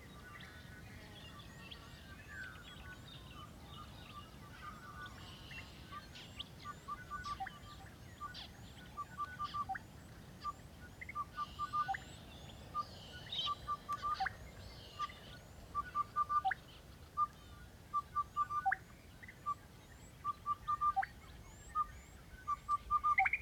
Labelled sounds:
Crested Bellbird (Oreoica gutturalis)
- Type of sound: song